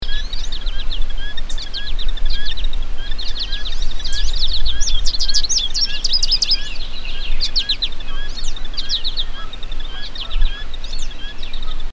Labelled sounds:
American Goldfinch (Spinus tristis)
- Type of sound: km south of Fishing Lake, SK flight call, song, flight calls
- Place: Canada
- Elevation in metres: 3
- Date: 2013-06-16 18:20